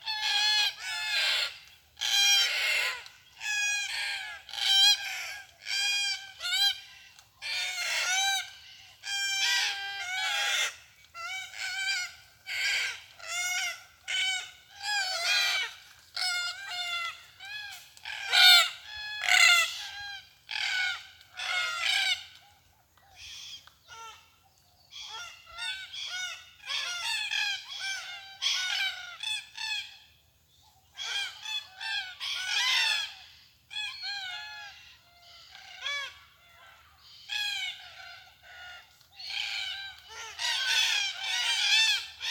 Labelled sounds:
Red-tailed Black Cockatoo (Calyptorhynchus banksii)
- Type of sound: call